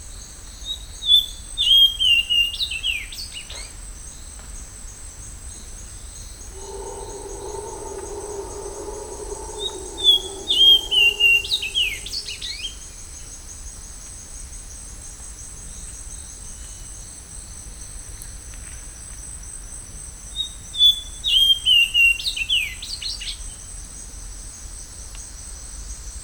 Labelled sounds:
Blue-black Grosbeak (Cyanoloxia cyanoides)